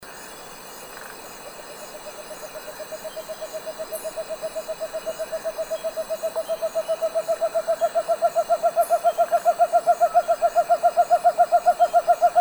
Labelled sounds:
Tawny-bellied Screech Owl (Megascops watsonii)
- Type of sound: canto
- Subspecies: usta
- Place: Aloj. ICMBio - Águas Claras, Parauapebas-PA, Pará, Brazil
- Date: 2017-04-06 19:35
- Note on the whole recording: habitat:Amazônia - Centro Xingu; recorder:Sony PCM-M10; microphone:Sennheiser ME-066; volume setting:6.; weather:Estrelado